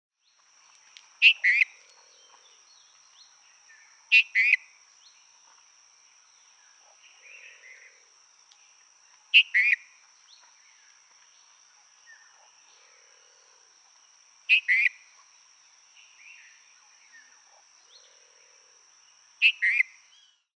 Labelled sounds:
Red-vented Bulbul (Pycnonotus cafer)
- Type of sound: call
- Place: Kitulgala village area, Sri Lanka
- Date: 2016-03-21 6:00